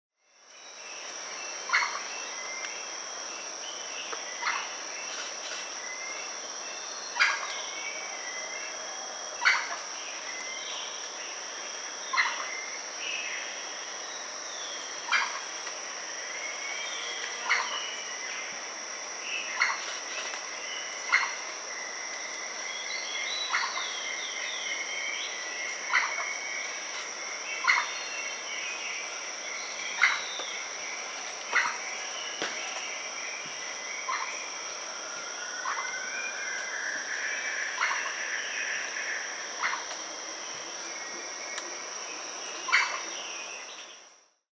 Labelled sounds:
Sri Lanka Junglefowl (Gallus lafayettii)
- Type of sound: call
- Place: Kudawa area, Sri Lanka
- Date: 2016-03-31 7:00